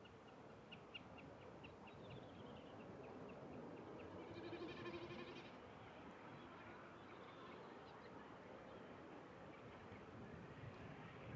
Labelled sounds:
Common Snipe (Gallinago gallinago)
- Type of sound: Flight courtship